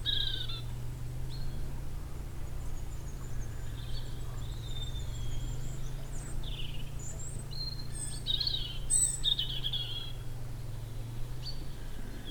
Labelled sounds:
European Robin (Erithacus rubecula)
- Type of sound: song